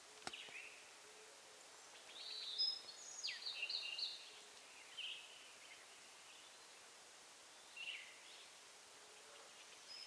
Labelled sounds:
White-breasted Nuthatch (Sitta carolinensis)
- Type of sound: call